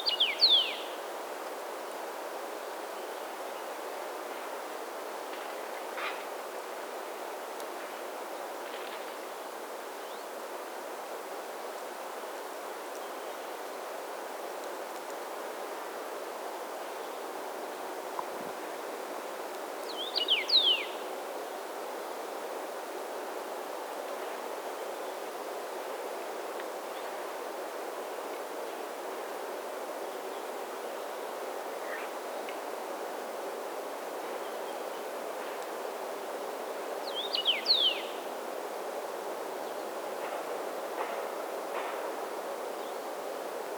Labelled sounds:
Common Rosefinch (Carpodacus erythrinus)
- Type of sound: song